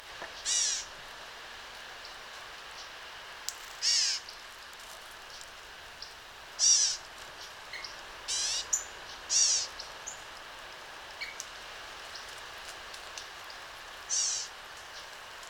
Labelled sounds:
White-lored Gnatcatcher (Polioptila albiloris)
- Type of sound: call
- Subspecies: vanrossemi
- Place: Ventanilla, Mazunte, Santa María Tonameca, Oaxaca, Mexico
- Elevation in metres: 60
- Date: 2021-01-10 09:30